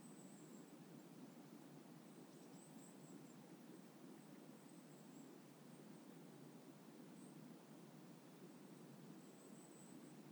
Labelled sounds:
Goldcrest (Regulus regulus)
- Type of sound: call